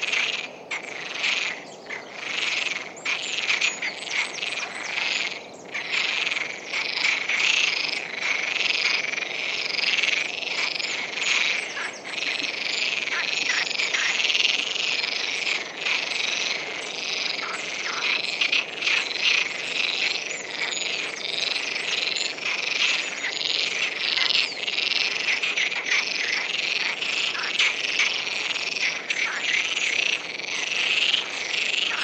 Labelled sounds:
Iberian Green Frog (Pelophylax perezi)